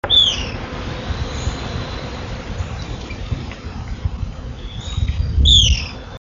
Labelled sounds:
Grey-breasted Flycatcher (Lathrotriccus griseipectus)
- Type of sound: call
- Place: Near Quebrada Frejolillo - Piura, Peru
- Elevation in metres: 1000
- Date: 2007-01-12 11:00